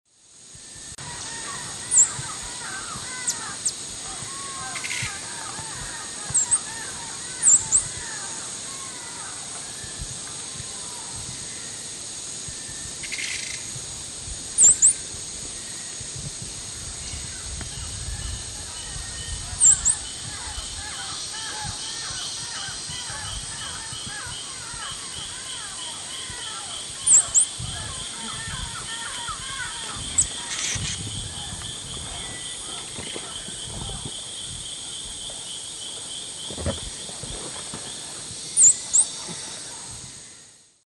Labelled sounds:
Yellow-shouldered Grosbeak (Parkerthraustes humeralis)
- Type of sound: call
- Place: Orellana: 'Tiputini Biodiversity Station', Ecuador
- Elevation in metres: 235
- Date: 2003-04-15 16:20